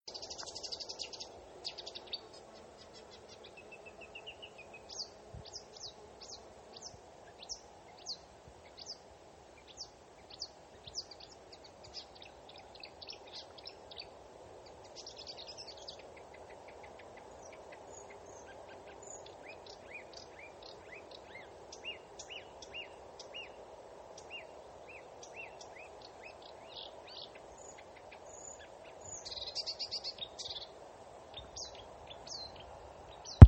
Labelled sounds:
Marsh Warbler (Acrocephalus palustris)
- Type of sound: song
- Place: Fagersta Municipality, Västmanlands län, Sweden
- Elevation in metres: 110
- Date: 2018-05-28 19:30